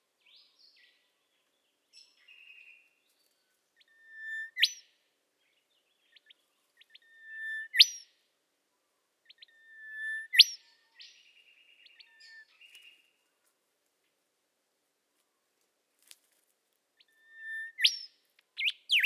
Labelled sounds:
Rufous Whistler (Pachycephala rufiventris)
- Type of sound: song